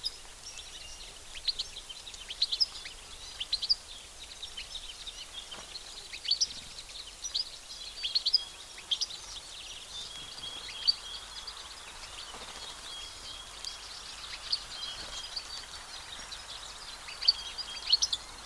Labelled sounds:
European Goldfinch (Carduelis carduelis)